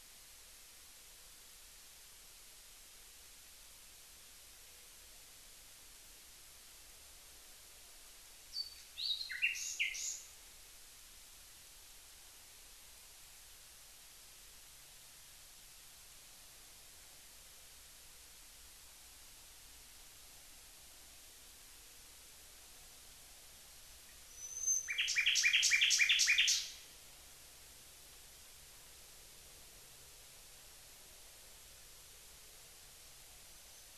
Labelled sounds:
Common Nightingale (Luscinia megarhynchos)
- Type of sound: song